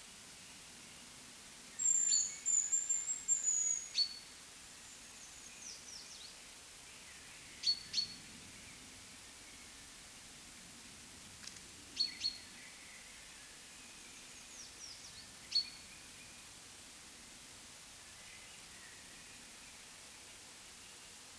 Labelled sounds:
Hazel Grouse (Tetrastes bonasia)
- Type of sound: song